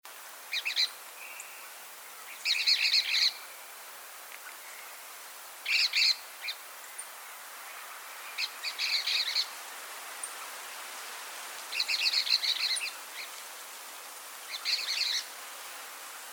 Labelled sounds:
Greater Wagtail-Tyrant (Stigmatura budytoides)
- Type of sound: call
- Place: Agua Blanca, Santa Cruz, Bolivia
- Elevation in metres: 500
- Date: 2001-09-25 06:00
- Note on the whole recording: Natural calls from an unseen pair in dense understory in low-shrub chaco. Overcast and remarkably cool weather